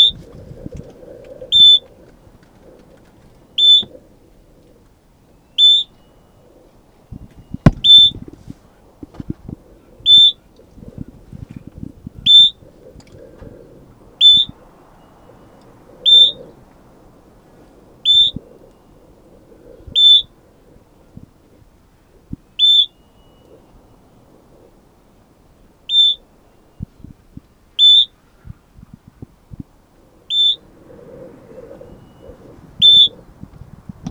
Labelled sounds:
Ant-eating Chat (Myrmecocichla formicivora)
- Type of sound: call